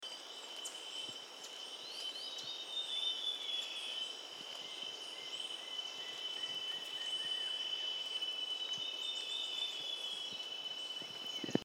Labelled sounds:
Amazonian Grosbeak (Cyanoloxia rothschildii)
- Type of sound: song
- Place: Atalaya hydroelectric plant, Junín, Peru
- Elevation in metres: 280
- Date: 2013-09-28 07:05